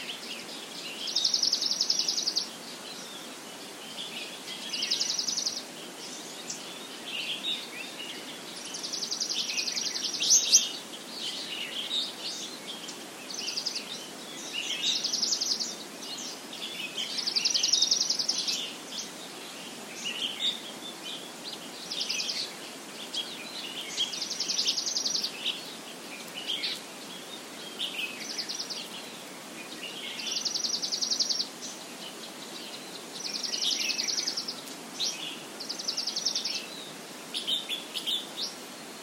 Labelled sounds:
Emei Leaf Warbler (Phylloscopus emeiensis)
- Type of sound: song
- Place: Ng Tung Chai, Tai Po, Hong Kong, China
- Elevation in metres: 240
- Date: 2016-10-10 08:00
- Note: Same bird as XC356025